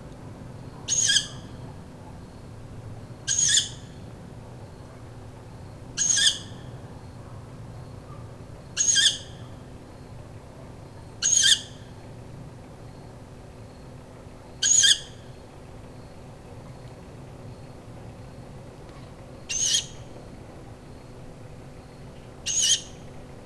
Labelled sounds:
Tawny Owl (Strix aluco)
- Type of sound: begging call